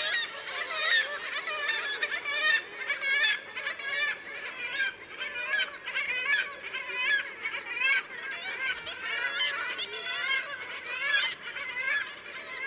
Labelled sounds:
Black-legged Kittiwake (Rissa tridactyla)
- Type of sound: call